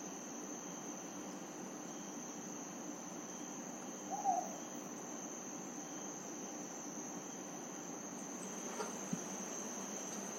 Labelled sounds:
African Wood Owl (Strix woodfordii)
- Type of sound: call